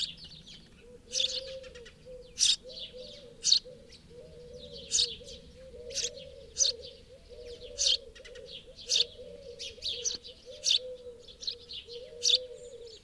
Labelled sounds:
Eurasian Tree Sparrow (Passer montanus)
- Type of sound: call
- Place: Ryedale District (near Helperthorpe), North Yorkshire, England, United Kingdom
- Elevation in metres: 80
- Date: 2014-07-13 06:35